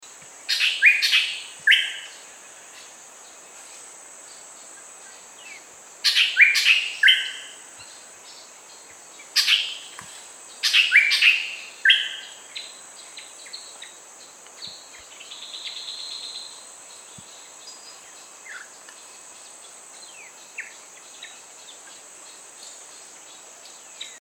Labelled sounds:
Shining Drongo (Dicrurus atripennis)
- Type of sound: song
- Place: Ankasa NR, Ghana
- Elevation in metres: 100
- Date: 2016-04-10